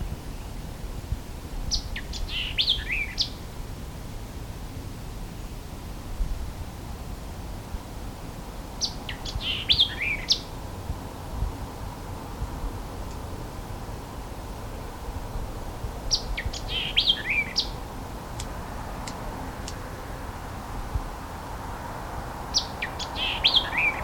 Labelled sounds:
White-eyed Vireo (Vireo griseus)
- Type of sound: song